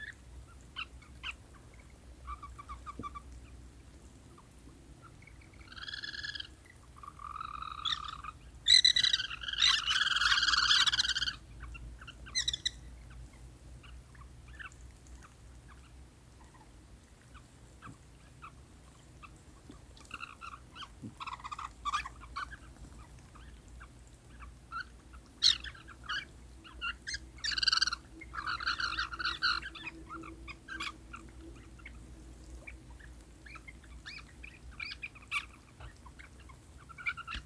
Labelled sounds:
Black Turnstone (Arenaria melanocephala)